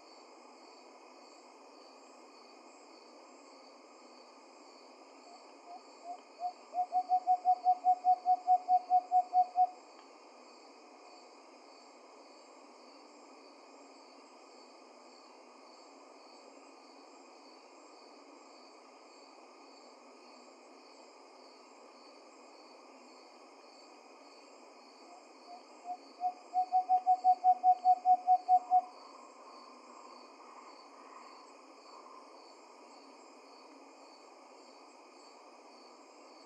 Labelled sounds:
Tawny-bellied Screech Owl (Megascops watsonii)